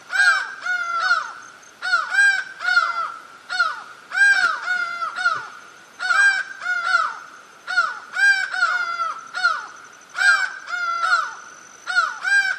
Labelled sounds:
Laughing Falcon (Herpetotheres cachinnans)